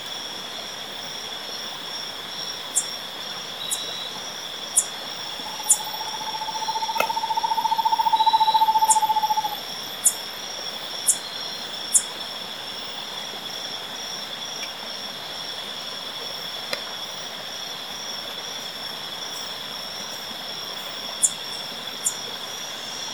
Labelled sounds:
Foothill Screech Owl (Megascops roraimae)
- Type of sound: song
- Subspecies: napensis
- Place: Reserva Natural La Isla Escondida, Orito, Putumayo, Colombia
- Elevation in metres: 850
- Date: 2019-05-04 02:00